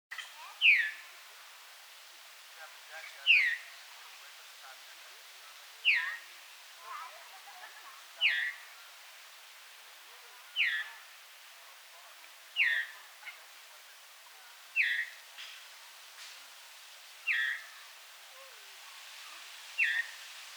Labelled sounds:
Veery (Catharus fuscescens)
- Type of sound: call
- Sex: male
- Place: Kettle Moraine State Park, North Unit, Wisconsin, United States
- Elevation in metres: 320
- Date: 2016-06-04 18:58
- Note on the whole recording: Slight variations on typical "veer" call, switching to a shrill, disyllabic upslur at 0:30. Same individual as XC320424 and XC320423